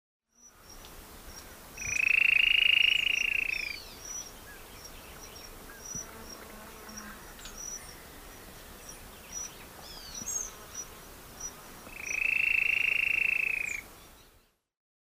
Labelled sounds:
Caatinga Antwren (Herpsilochmus sellowi)
- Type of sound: song
- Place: Brejões, Bahia., Brazil
- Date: 2008-04-23 15:50